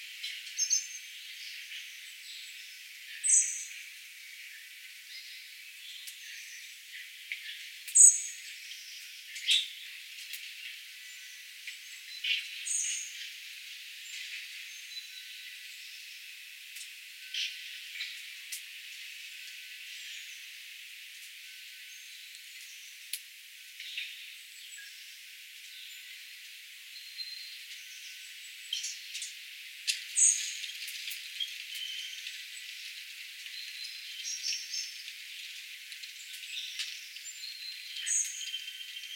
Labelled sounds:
Common Blackbird (Turdus merula)
- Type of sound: call